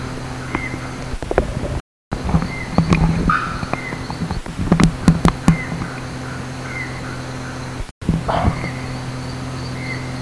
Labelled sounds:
Channel-billed Toucan (Ramphastos vitellinus)
- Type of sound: call
- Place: Asa Wright Nature Center, Trinidad & Tobago
- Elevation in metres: 500
- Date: 1989-07-20